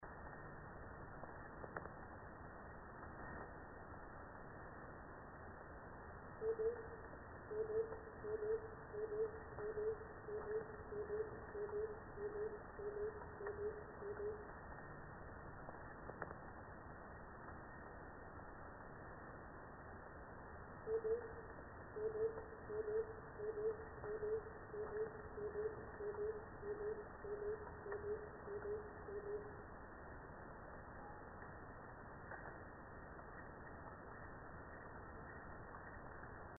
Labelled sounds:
Gilded Barbet (Capito auratus)
- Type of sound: song
- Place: Bosque de los Carpinteros - San Jorge/Morelia, Caquetá, Colombia
- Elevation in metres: 260
- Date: 2021-03-13 16:30